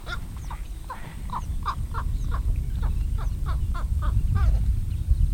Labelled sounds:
Indian Pond Heron (Ardeola grayii)
- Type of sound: alarm call, flight call
- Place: Mangalajodi, Khordha, Odisha, India
- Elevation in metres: 0
- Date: 2013-04-06 09:30
- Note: Bird seen at the marsh on a clear sunny day. Took flight after being alarmed by an approaching human. High res (24/96) original available